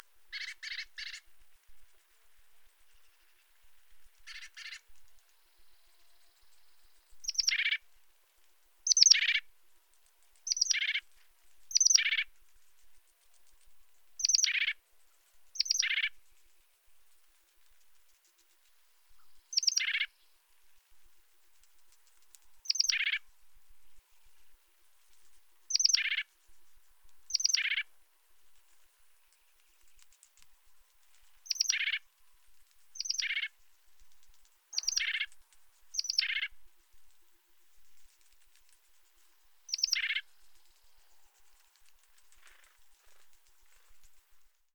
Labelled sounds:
Juniper Titmouse (Baeolophus ridgwayi)
- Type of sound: song
- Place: Little Firehole Road, Flaming Gorge NRA, Wyoming, United States
- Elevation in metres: 1645
- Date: 2008-06-29 09:54
- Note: The tiny ticking noises are from small cicadas. The gunshots are from a local firing range